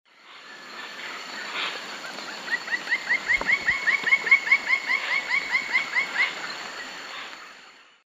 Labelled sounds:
Lineated Woodpecker (Dryocopus lineatus)
- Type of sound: call
- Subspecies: lineatus
- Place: Orellana: Laguna Añangu ('Napo Wildlife Center'), s-bank Río Napo, Ecuador
- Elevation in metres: 235